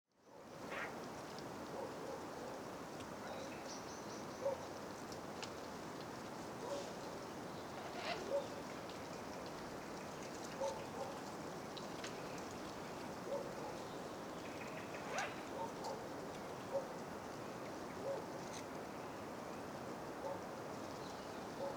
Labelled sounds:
Ural Owl (Strix uralensis)
- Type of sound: call
- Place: Kolochava, Mizhhirs'kyi district, Zakarpattia Oblast, Ukraine
- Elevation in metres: 1300
- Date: 2023-05-10 20:55